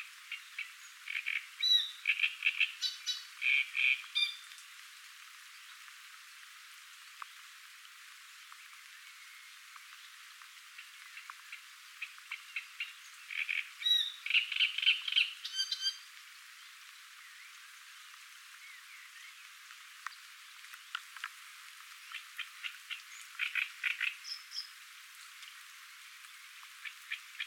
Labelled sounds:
Great Reed Warbler (Acrocephalus arundinaceus)
- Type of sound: song